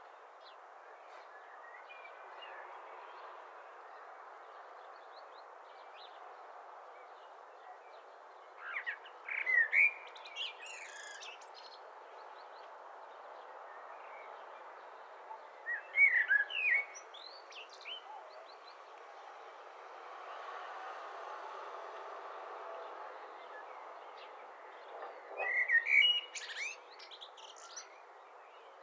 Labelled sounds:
Common Blackbird (Turdus merula)
- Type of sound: song